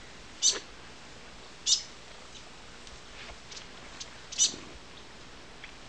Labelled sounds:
Magnolia Warbler (Setophaga magnolia)
- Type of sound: call
- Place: Canyon del Sumidero, Chiapas, Mexico
- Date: 1998-11-25 07:00
- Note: ID certainty 100%. (Archiv. tape 71 side A track 19 seq. A)